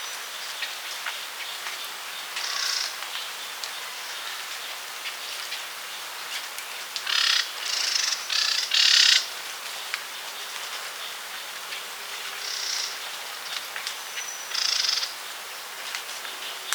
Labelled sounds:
Pin-striped Tit-Babbler (Mixornis gularis)
- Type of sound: call